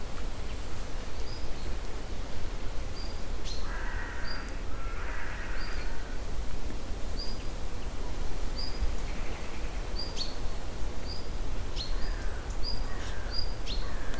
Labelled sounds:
Red-flanked Bluetail (Tarsiger cyanurus)
- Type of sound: call
- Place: Wangerooge, Niedersachsen, Germany
- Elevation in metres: 0
- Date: 2019-10-04 09:14